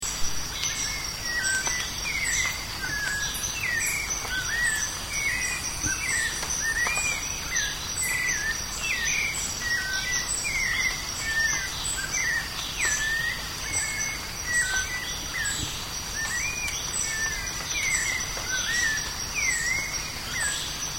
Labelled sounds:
White-necked Thrush (Turdus albicollis)
- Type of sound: song
- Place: Carlos Botelho State Park, Sao Paulo state, Brazil
- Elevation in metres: 70
- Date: 2005-12-08 6:05